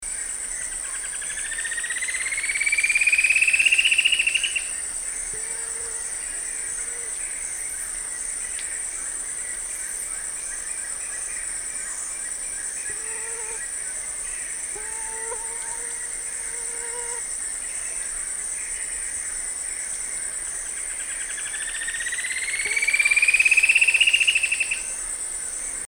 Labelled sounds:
Striped Woodcreeper (Xiphorhynchus obsoletus)
- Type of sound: song
- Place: Palestina, Baures, Itenez, Beni Department, Bolivia
- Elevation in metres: 170
- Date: 2019-12-22 17:54